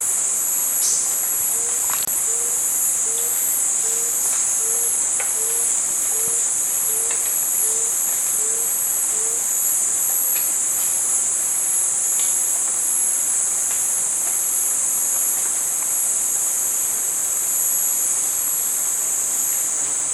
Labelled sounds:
Five-colored Barbet (Capito quinticolor)
- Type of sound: song
- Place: Playa de Oro, Esmeraldas Province, Ecuador
- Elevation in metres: 160
- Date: 2012-03-25 12:39
- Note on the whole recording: probably same species as in XC118733 (then 13-hoots in two recordings), here: 2x11 hoots equally spaced